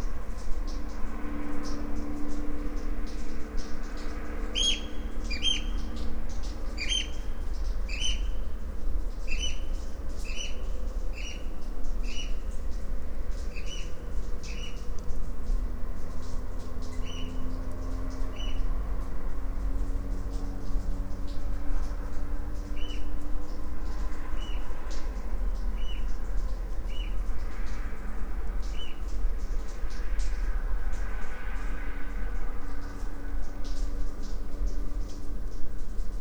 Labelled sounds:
Eurasian Oystercatcher (Haematopus ostralegus)
- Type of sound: nocturnal flight call
- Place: Rosslare Harbour, Wexford, County Wexford, Ireland
- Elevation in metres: 20
- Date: 2022-10-23 23:00